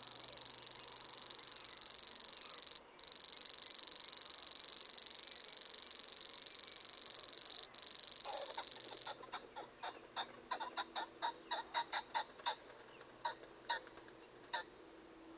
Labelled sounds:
Common Grasshopper Warbler (Locustella naevia)